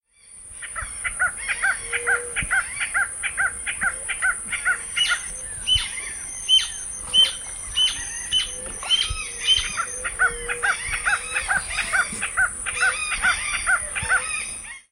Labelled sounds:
Jet Antbird (Cercomacra nigricans)
- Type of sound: song
- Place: Los Llanos, Apure, Venezuela
- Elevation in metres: 90
- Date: 2010-11-10 00:00